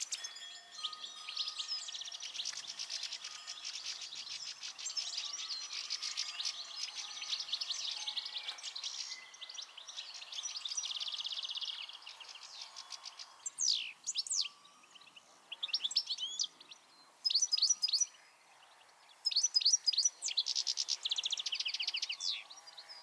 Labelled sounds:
European Goldfinch (Carduelis carduelis)
- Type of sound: song